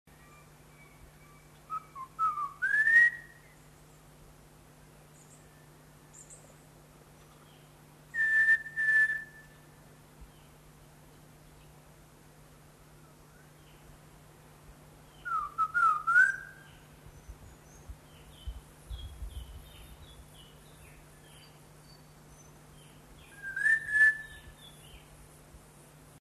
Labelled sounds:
Greater Ground Robin (Amalocichla sclateriana)
- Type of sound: song
- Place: Lake Habbema trek, Snow Mountains, Papua, Indonesia
- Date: 2002-06-24 08:00